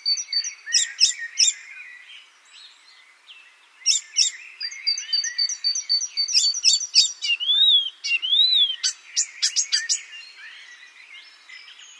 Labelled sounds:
Icterine Warbler (Hippolais icterina)
- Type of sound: song